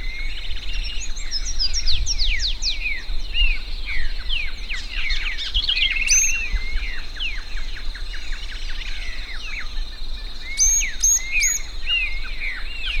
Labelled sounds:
House Wren (Troglodytes aedon)
- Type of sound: song